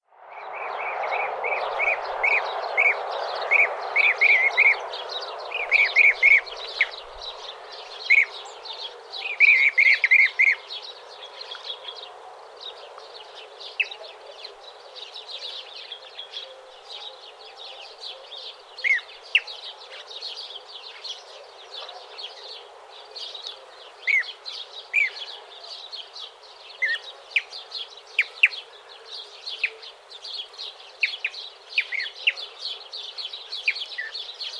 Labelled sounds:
Blue-cheeked Bee-eater (Merops persicus)
- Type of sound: bird-seen:no playback-used:no
- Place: Draa valley, Morocco
- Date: 2013-03-16 16:15